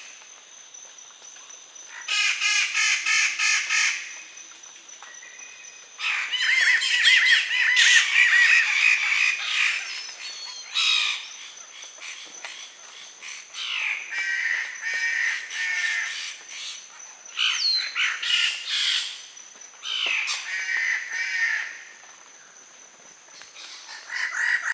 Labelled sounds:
Standardwing (Semioptera wallacii)
- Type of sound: song